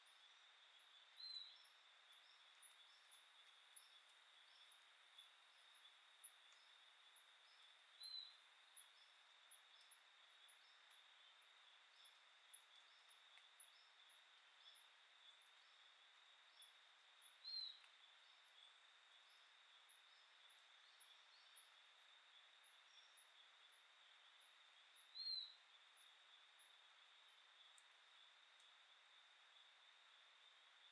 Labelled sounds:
Hooded Antpitta (Grallaricula cucullata)
- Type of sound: song
- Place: Pereira, Risaralda, Colombia
- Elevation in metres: 2100
- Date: 2020-03-10 06:30